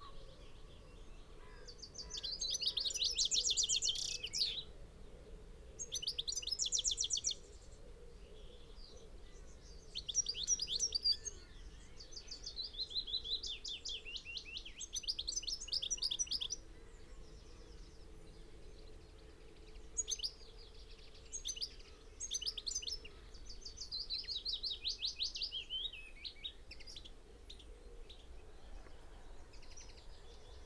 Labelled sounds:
European Goldfinch (Carduelis carduelis)
- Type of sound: song